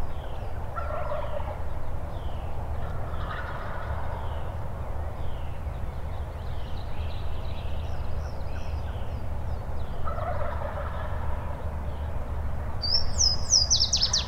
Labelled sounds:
Louisiana Waterthrush (Parkesia motacilla)
- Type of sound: song